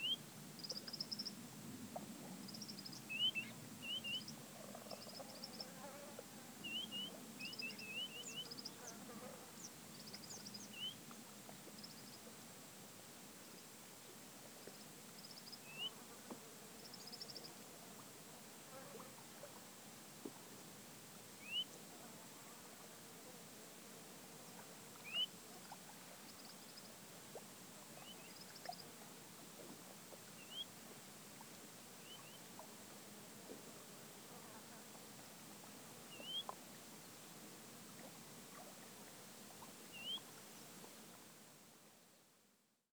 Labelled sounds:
Grey-tailed Tattler (Tringa brevipes)